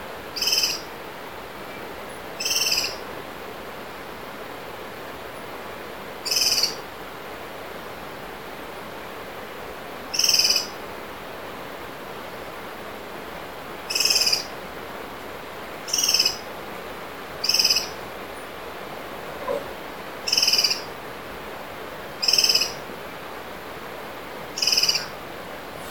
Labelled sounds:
Brown-rumped Tapaculo (Scytalopus latebricola)
- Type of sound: song
- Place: Quebrada Sevilla, Sector El Páramo, Magdalena, Colombia
- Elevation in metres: 2500
- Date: 2021-01-25 15:37